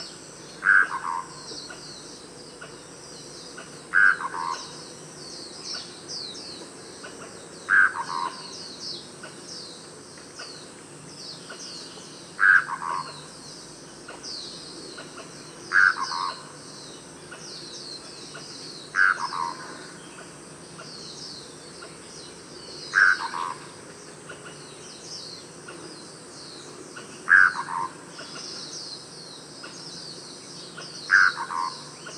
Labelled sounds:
Taiwan Scimitar Babbler (Pomatorhinus musicus)
- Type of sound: song
- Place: Jiji Township, Taiwan
- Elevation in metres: 260
- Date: 2020-10-23 08:00